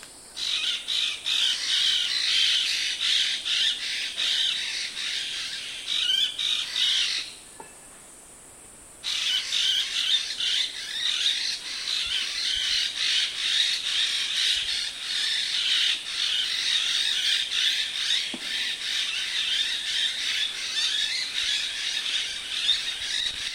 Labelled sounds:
Streak-breasted Bulbul (Hypsipetes siquijorensis)
- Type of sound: call